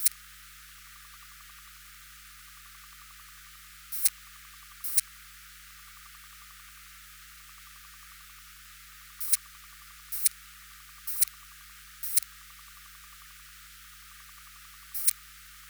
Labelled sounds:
Elegant Bright Bush-cricket (Poecilimon elegans)
- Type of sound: calling song